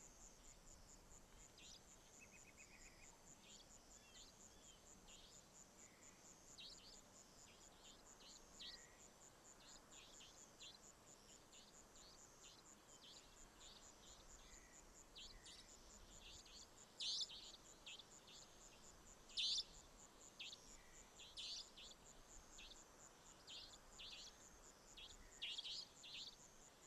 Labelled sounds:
Savanna Nightjar (Caprimulgus affinis)
- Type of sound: song